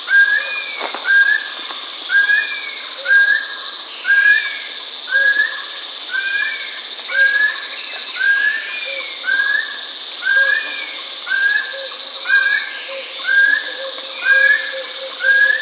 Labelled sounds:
Rufous-collared Kingfisher (Actenoides concretus)
- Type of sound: song